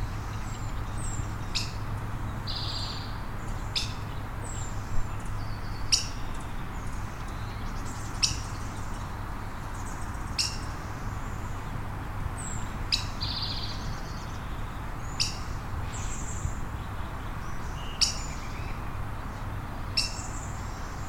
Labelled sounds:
Black-headed Grosbeak (Pheucticus melanocephalus)
- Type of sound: call